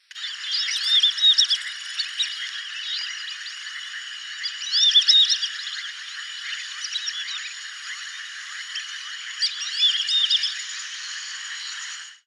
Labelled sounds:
Black-bellied Whistling Duck (Dendrocygna autumnalis)
- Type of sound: call
- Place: Tacarigua dam, Falcon 0 -, Venezuela
- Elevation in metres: 40
- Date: 1993-04-24